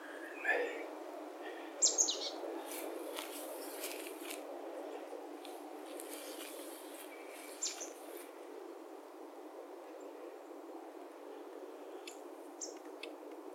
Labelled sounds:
Marsh Tit (Poecile palustris)
- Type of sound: call
- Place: Bobingen / Schwettinger -in Bayern, Germany
- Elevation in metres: 516
- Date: 2018-09-26